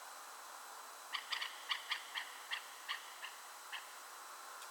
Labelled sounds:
Common Moorhen (Gallinula chloropus)
- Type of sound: nocturnal flight call
- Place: Hov, Uppsala, Uppsala län, Sweden
- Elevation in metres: 30
- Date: 2022-04-10 02:43